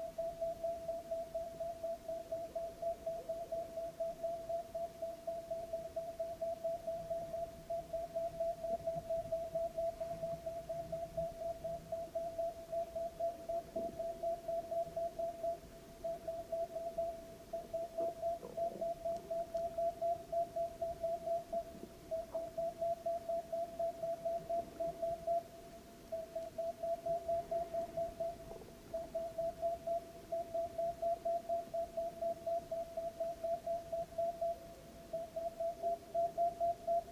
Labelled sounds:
Boreal Owl (Aegolius funereus)